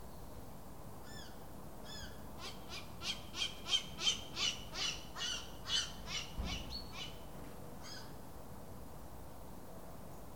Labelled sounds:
Common Gull (Larus canus)
- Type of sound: flight call
- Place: Amersfoort, Graaf Janlaan, Utrecht, Netherlands
- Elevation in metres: 10
- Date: 2018-12-12 09:00
- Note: 1 or 2 species?